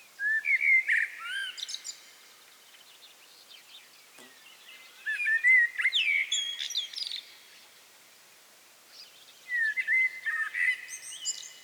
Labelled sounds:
Common Blackbird (Turdus merula)
- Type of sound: song